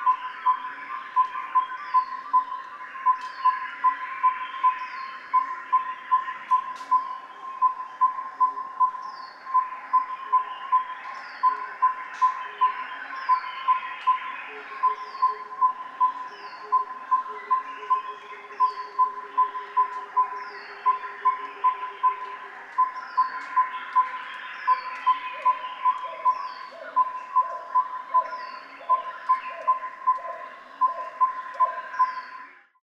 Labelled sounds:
Yellow-rumped Tinkerbird (Pogoniulus bilineatus)